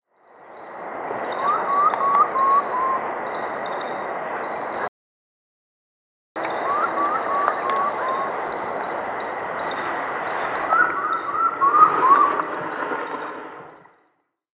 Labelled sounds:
Rufous-bellied Nighthawk (Lurocalis rufiventris)
- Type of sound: song
- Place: Reserva Rio Blanco, Aguas de Manizales, Manizales, Colombia
- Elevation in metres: 2600
- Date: 2017-11-29 17:48
- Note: High & low-pass filtered